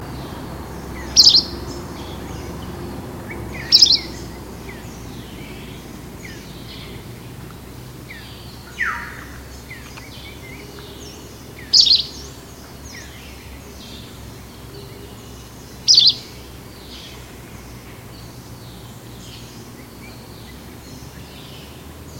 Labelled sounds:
Two-barred Warbler (Phylloscopus plumbeitarsus)
- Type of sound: call
- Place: Doi Ang Khang, North Western Thailand, Thailand
- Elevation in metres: 1400
- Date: 2011-12-16 06:00